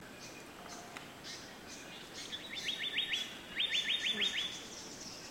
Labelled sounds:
Red-bellied Paradise Flycatcher (Terpsiphone rufiventer)
- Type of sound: song
- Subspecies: nigriceps
- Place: Parc National du Banco, Ivory Coast
- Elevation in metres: 30
- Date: 2016-04-26 11:30